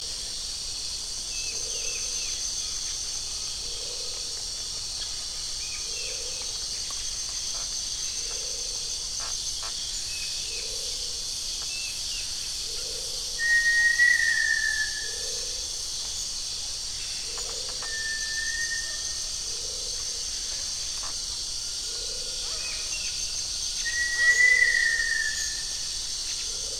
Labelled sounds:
Little Tinamou (Crypturellus soui)
- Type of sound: song
- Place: Gareno Lodge, Napo, Ecuador
- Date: 2006-02-17 17:30
- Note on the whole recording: ID certainty 100%. (Archiv. tape 193 side A track 12 seq. B)